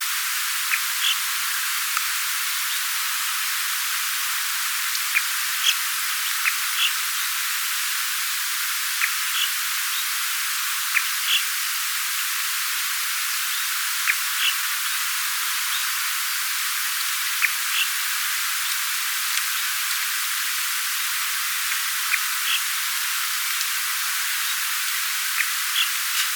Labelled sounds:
Red Crossbill (Loxia curvirostra)
- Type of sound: call
- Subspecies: guillemardi
- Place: Mount Olympos, Limassol, Cyprus
- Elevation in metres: 1800
- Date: 2016-07-28 16:00
- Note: calls of either of 2 juv and 1 female observed, di-syllabic calls, very soft